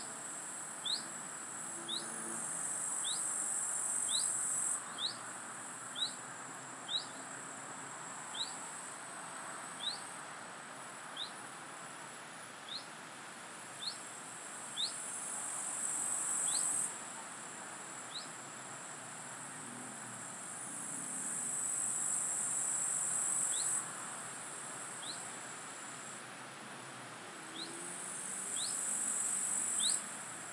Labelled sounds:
Common Chiffchaff (Phylloscopus collybita)
- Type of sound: call